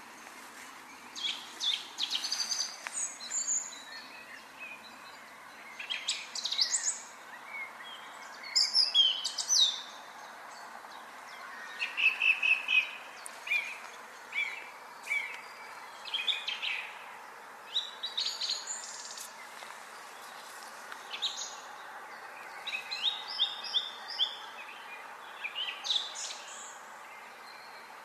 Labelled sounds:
Song Thrush (Turdus philomelos)
- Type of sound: song